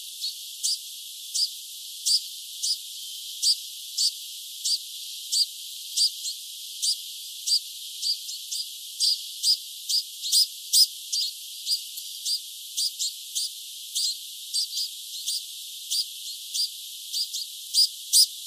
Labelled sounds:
White-winged Snowfinch (Montifringilla nivalis)
- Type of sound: begging call